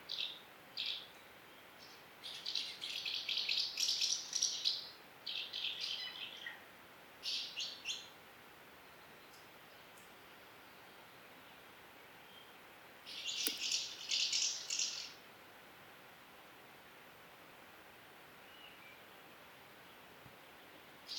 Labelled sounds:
Common House Martin (Delichon urbicum)